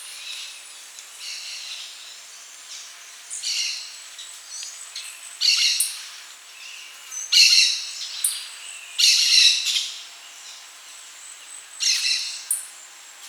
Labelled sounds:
Orange-chinned Parakeet (Brotogeris jugularis)
- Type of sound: flight call
- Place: Radisson Summit Hotel nature trail, Panamá, Panama
- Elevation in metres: 110
- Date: 2018-03-26 08:20
- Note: Dense forest along nature trail